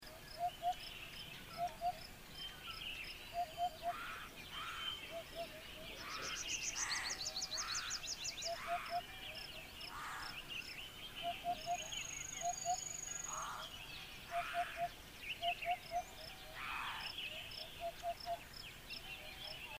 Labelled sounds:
Eurasian Hoopoe (Upupa epops)
- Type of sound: call, song
- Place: Western Siem Pang area 2, Cambodia
- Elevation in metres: 70
- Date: 2011-02-16 08:00
- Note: at least two birds calling